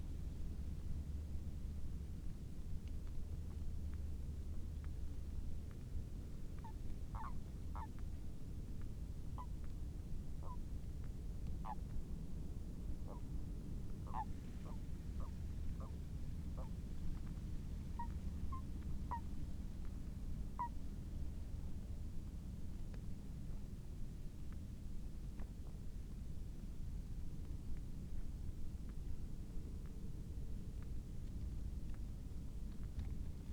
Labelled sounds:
Common Toad (Bufo bufo)
- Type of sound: advertisement call